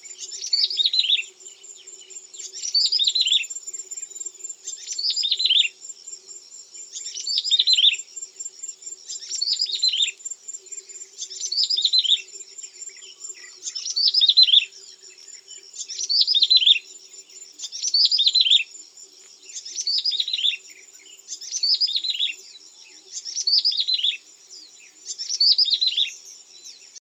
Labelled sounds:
Yellow-bellied Prinia (Prinia flaviventris)
- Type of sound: song